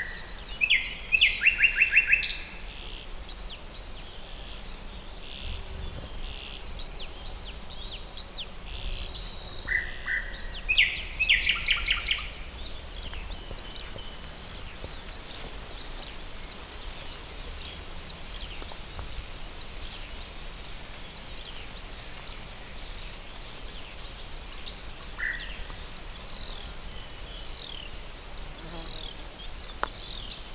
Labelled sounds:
Thrush Nightingale (Luscinia luscinia)
- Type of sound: song